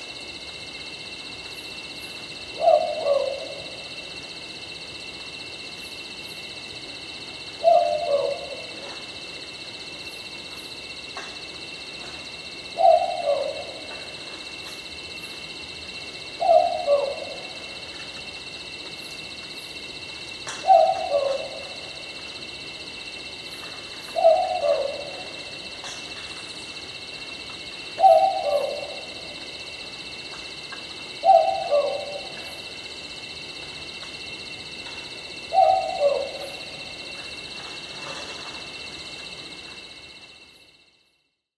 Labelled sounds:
Australian Boobook (Ninox boobook)
- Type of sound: song